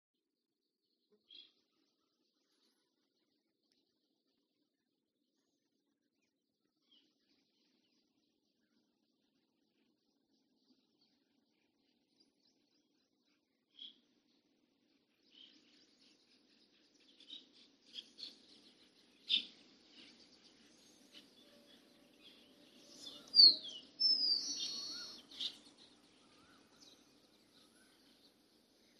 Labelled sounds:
Chestnut-tailed Starling (Sturnia malabarica)
- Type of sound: call, song
- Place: BTPS-DEEPNAGAR-500 MW TURBINE/400KV YARD ROAD:, India
- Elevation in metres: 200
- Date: 2016-08-19 07:05